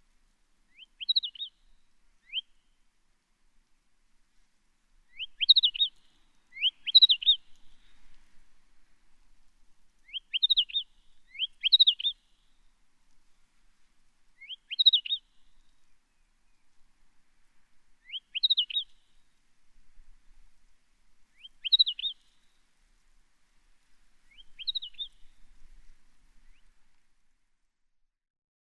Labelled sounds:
Rufous Fieldwren (Calamanthus campestris)
- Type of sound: song